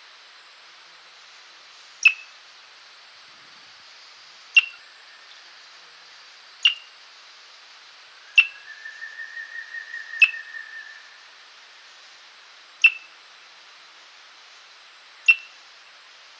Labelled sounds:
Slaty Bristlefront (Merulaxis ater)